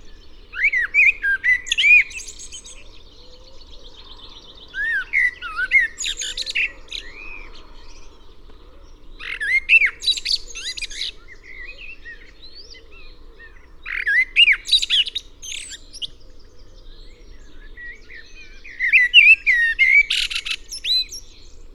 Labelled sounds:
Common Blackbird (Turdus merula)
- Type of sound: song